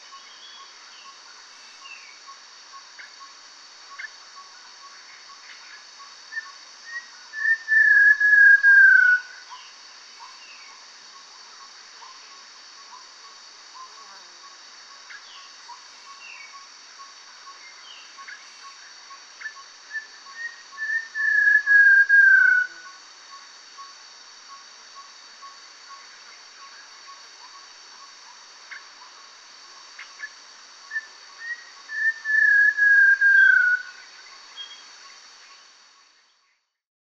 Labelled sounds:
Red-tailed Bristlebill (Bleda syndactylus)
- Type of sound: song